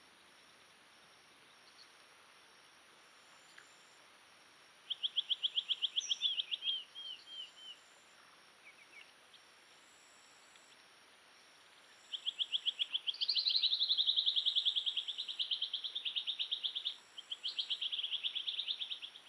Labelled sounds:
Western Rock Nuthatch (Sitta neumayer)